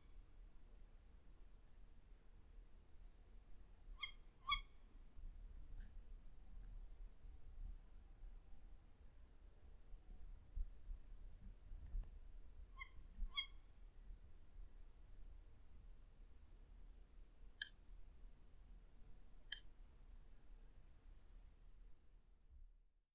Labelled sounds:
Long-eared Owl (Asio otus)
- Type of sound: alarm call